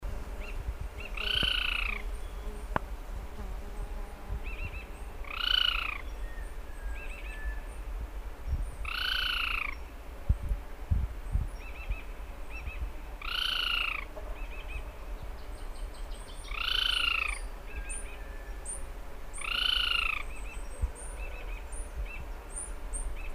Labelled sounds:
Pale-bellied Tapaculo (Scytalopus griseicollis)
- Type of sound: call
- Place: La Corcova, vereda San Isidro, San Andrés, Santander, Colombia
- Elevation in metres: 2700
- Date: 2009-07-29 07:50